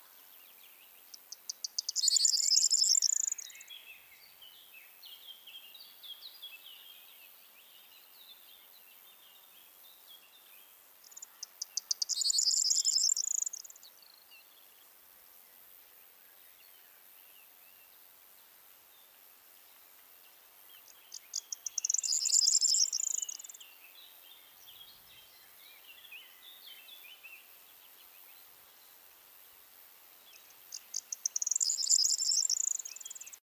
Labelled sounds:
Corn Bunting (Emberiza calandra)
- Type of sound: song